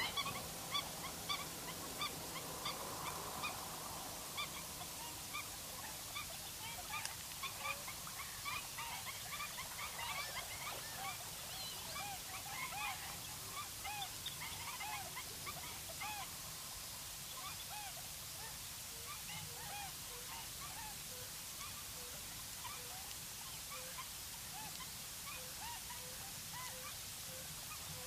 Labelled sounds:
Black-winged Stilt (Himantopus himantopus)
- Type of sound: call